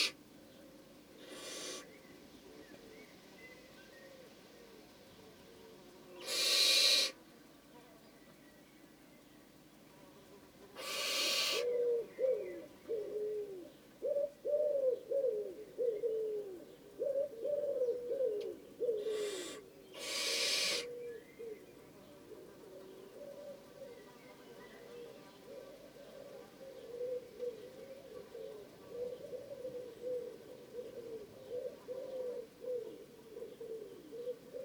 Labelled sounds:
Western Barn Owl (Tyto alba)
- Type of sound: begging call